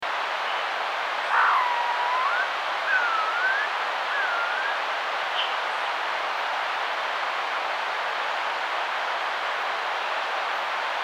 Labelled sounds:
Javan Frogmouth (Batrachostomus javensis)
- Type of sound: call
- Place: Gede Pangrango National Park, West Java Province, Java, Indonesia
- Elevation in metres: 1700
- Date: 2016-07-19 05:03